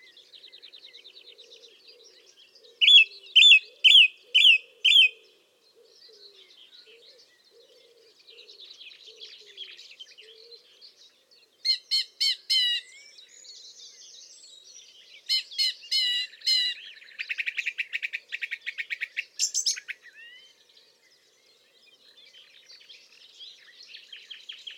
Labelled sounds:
Song Thrush (Turdus philomelos)
- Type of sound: song